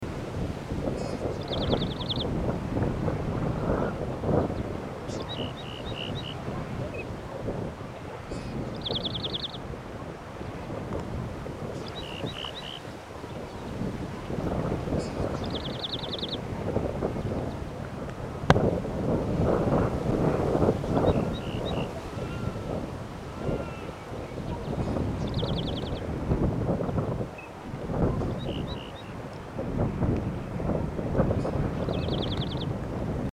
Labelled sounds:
Grass Wren (Cistothorus platensis)
- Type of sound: song
- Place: Laguna Nimez, Calafate, Santa Cruz, Argentina., Argentina
- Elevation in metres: 180
- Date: 2020-01-12 11:00